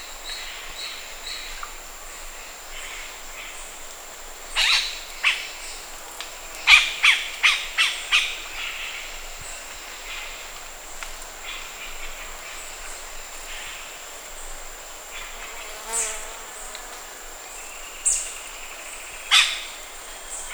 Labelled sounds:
Yellow-rumped Cacique (Cacicus cela)
- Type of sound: chamado